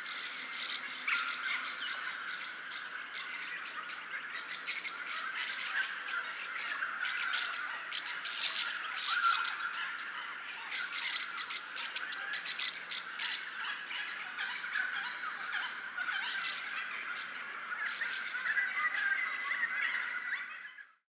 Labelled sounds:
Little Lorikeet (Parvipsitta pusilla)